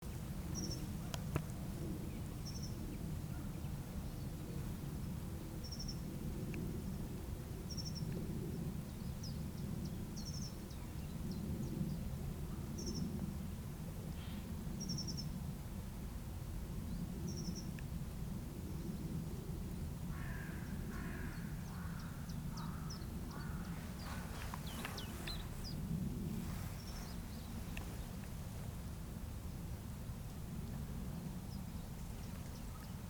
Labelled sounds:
Dunnock (Prunella modularis)
- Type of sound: flight call
- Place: Zvenigovsky District, Mari El Republic, Russian Federation
- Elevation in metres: 60
- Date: 2013-09-13 08:30